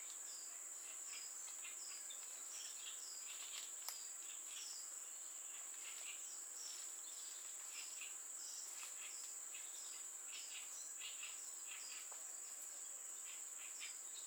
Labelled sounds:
Oriental Reed Warbler (Acrocephalus orientalis)
- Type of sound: song